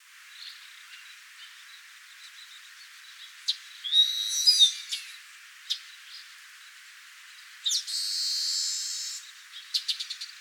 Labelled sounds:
Yellow-winged Blackbird (Agelasticus thilius)
- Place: Peñaflor (near Penaflor), Talagante, Región Metropolitana, Chile
- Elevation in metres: 380
- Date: 2021-11-11 18:00